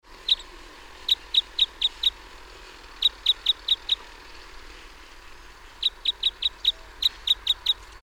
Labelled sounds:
Red Crossbill (Loxia curvirostra)
- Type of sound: call
- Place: Gmina Kościelisko (near Kościelisko), tatrzański, małopolskie, Poland
- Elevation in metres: 950
- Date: 2015-11-12 08:20